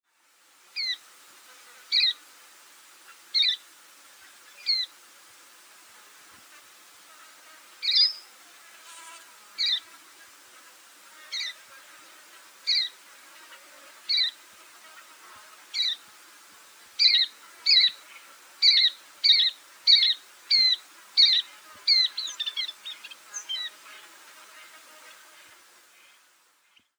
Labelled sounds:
Cape White-eye (Zosterops virens)
- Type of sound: call
- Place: Kagga Kamma PNR, Western Cape, South Africa
- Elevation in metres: 1100
- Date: 2017-09-29 08:00
- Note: Birds foraging in low shrubbery. At the end of the clip they get more excitable